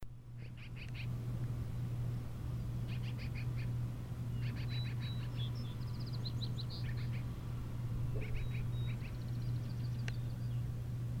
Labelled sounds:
Black-billed Magpie (Pica hudsonia)
- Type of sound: call
- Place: Kevin Rim, Toole County, Montana, United States
- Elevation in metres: 1200
- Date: 2015-07-14 08:53